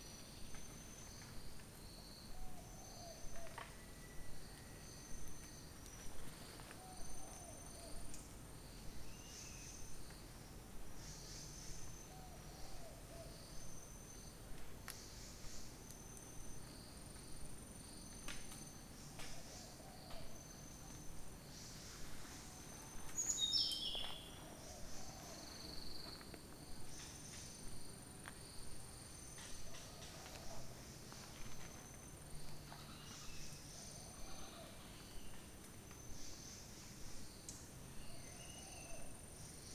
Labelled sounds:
Hainan Blue Flycatcher (Cyornis hainanus)
- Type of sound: song